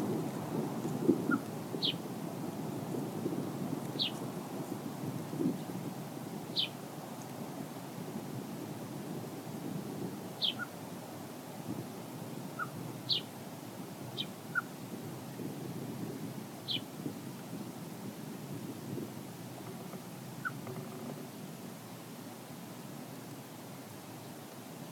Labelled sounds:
Eurasian Tree Sparrow (Passer montanus)
- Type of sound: call